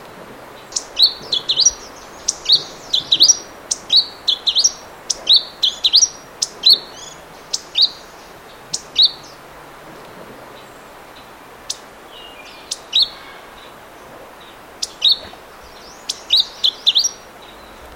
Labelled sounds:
Claudia's Leaf Warbler (Phylloscopus claudiae)
- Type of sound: call
- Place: Longcanggou, Yingjing, Sichuan, China
- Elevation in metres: 1800
- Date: 2015-06-09 14:00